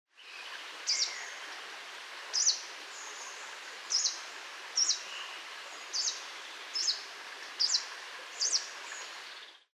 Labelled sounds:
Greenish Warbler (Phylloscopus trochiloides)
- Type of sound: call
- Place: Chinnar Wildlife Sanctuary--Chinnar, Tiruppur County, Tamil Nadu, India
- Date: 2017-04-16 9:30